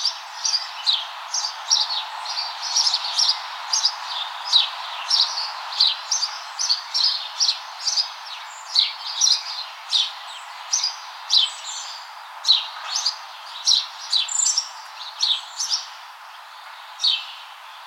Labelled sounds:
House Sparrow (Passer domesticus)